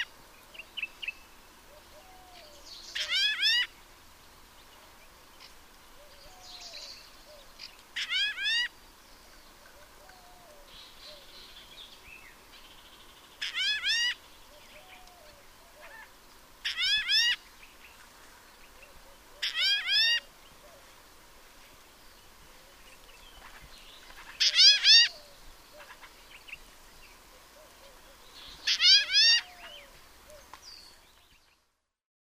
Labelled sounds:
Cinnamon-breasted Bunting (Emberiza tahapisi)
- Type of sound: call